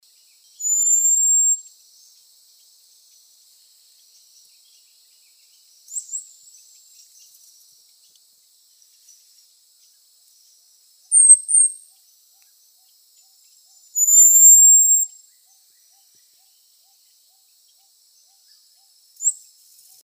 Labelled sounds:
Fruithunter (Chlamydochaera jefferyi)
- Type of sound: call?
- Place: Rafflesia Information Centre, Crocker Range, Sabah, Borneo, Malaysia
- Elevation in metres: 1400
- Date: 2008-06-29